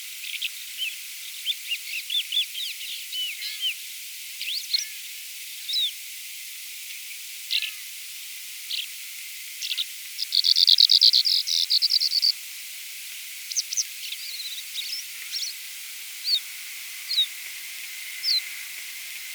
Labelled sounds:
Sand Lark (Alaudala raytal)
- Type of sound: call, song
- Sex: male
- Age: adult
- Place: Tinsukia (near Dhorpur), Upper Assam Division, Assam, India
- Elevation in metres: 150
- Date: 2024-02-09 12:00